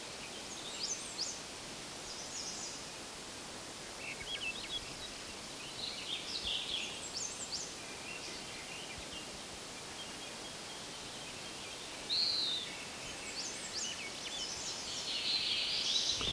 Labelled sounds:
Western Wood Pewee (Contopus sordidulus)
- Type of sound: song